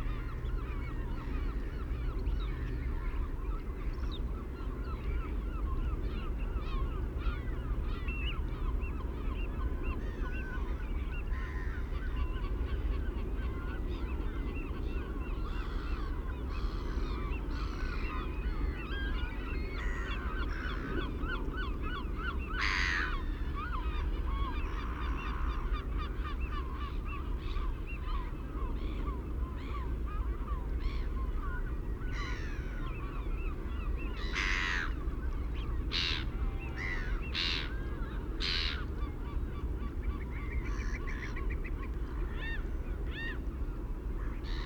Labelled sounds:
Black-headed Gull (Chroicocephalus ridibundus)